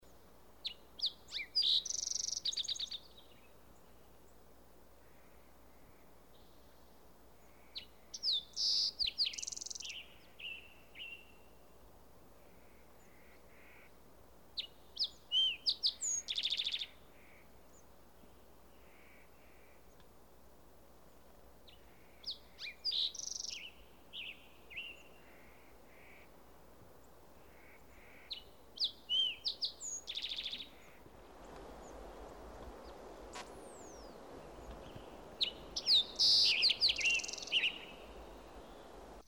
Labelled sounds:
Green-tailed Towhee (Pipilo chlorurus)
- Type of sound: song
- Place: Santa Ana River Valley, San Bernardino Mountains, United States
- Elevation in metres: 2400
- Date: 2000-06-14